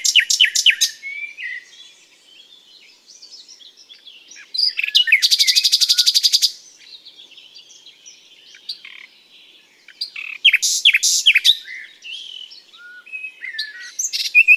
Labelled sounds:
Common Nightingale (Luscinia megarhynchos)
- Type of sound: song